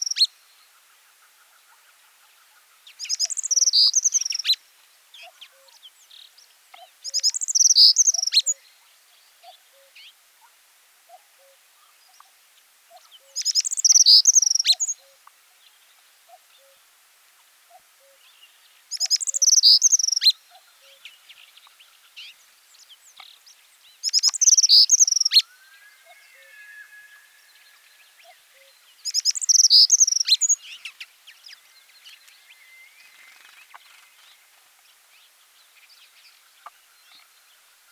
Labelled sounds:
Brown Accentor (Prunella fulvescens)
- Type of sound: song